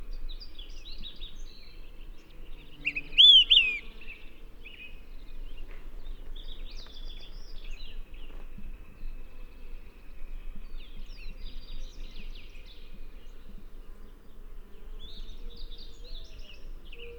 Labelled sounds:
Olive-sided Flycatcher (Contopus cooperi)
- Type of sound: song
- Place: Antelope Valley, Sierra County, California, United States
- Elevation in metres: 1500
- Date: 2012-06-21 08:20
- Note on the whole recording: Extended cut of natural song, delivered from atop a tall isolated Jeffrey pine 50m away. All recordings from 21 Jun 2012 were made with a 26" Teilinga parabolic mic on loan from the ML (my first time using such a mic). Habitat is semi-arid montane woodland